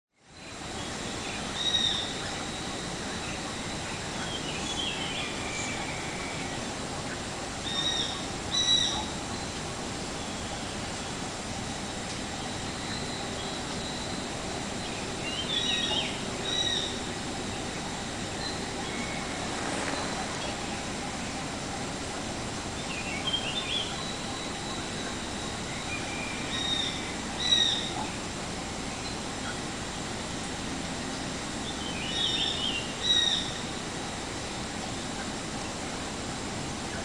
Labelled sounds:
Besra (Accipiter virgatus)
- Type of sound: call
- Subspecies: fuscipectus
- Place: Mt. Datun, Yangmingshan National Park, Taiwan
- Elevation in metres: 800
- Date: 2008-06-19 07:00